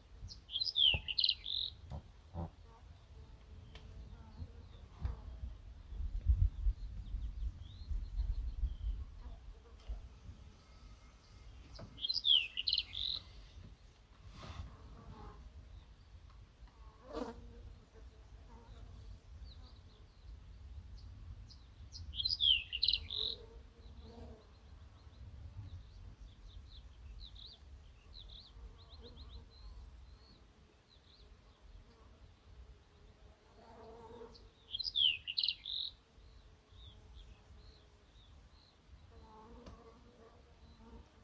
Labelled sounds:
Black-headed Bunting (Emberiza melanocephala)
- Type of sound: song